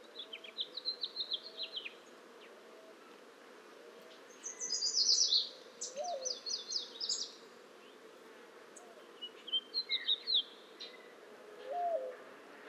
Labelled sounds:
Mourning Dove (Zenaida macroura)
- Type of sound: nest coo